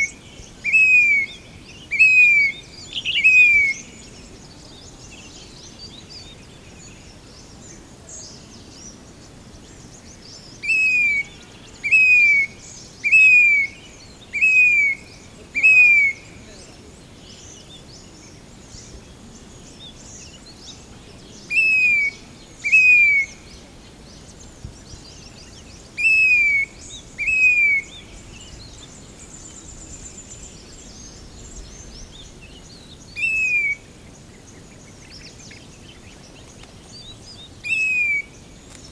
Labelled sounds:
Grey-bellied Cuckoo (Cacomantis passerinus)